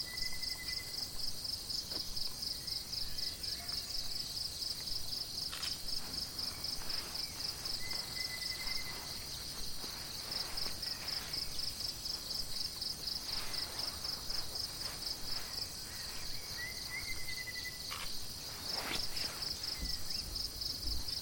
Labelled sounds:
Buff-chested Babbler (Cyanoderma ambiguum)
- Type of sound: song